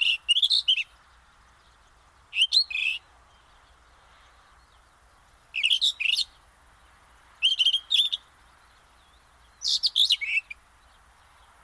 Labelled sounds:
Rufous-tailed Scrub Robin (Cercotrichas galactotes)
- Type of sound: song